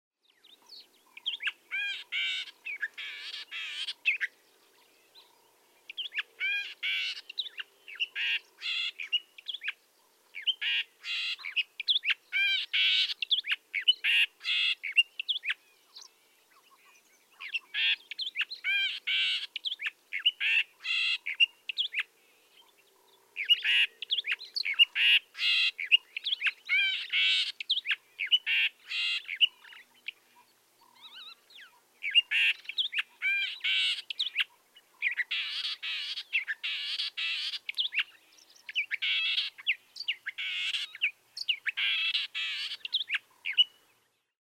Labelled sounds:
Southern Fiscal (Lanius collaris)
- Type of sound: song
- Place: Den Berg, Clanwilliam, Western Cape, South Africa
- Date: 2017-09-23 09:00